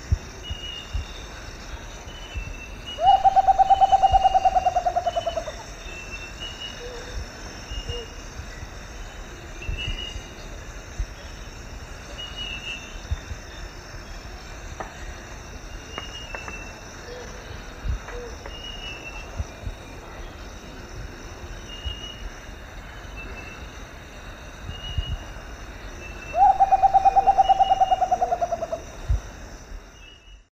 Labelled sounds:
Rufous Potoo (Nyctibius bracteatus)
- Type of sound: song
- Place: Sucumbíos: Imuyacocha (Lagartococha), Ecuador
- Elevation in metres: 190